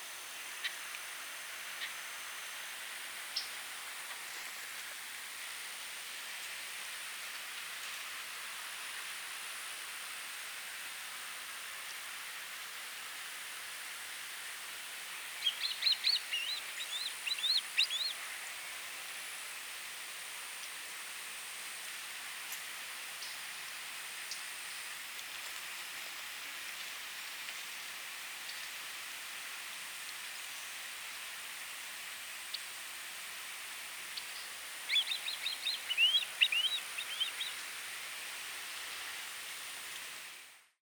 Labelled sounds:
Swallow-tailed Kite (Elanoides forficatus)
- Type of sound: flight call